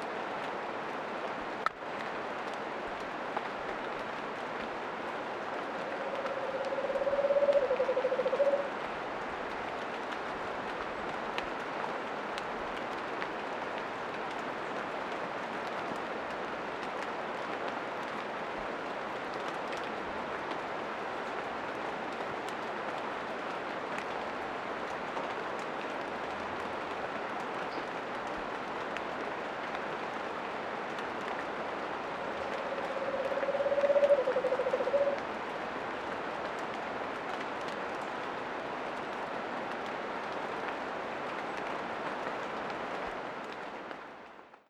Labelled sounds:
Scaled Antpitta (Grallaria guatimalensis)
- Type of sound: song